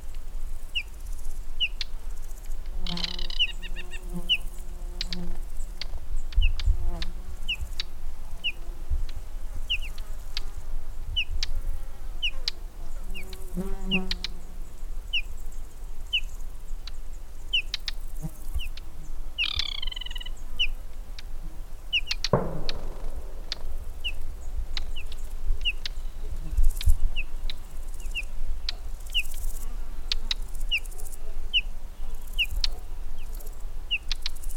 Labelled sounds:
Whinchat (Saxicola rubetra)
- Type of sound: alarm call